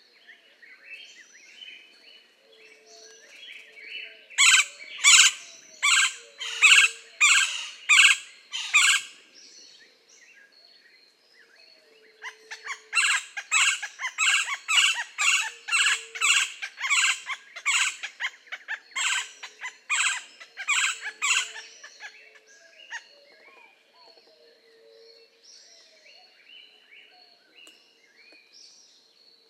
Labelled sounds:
Gila Woodpecker (Melanerpes uropygialis)
- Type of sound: call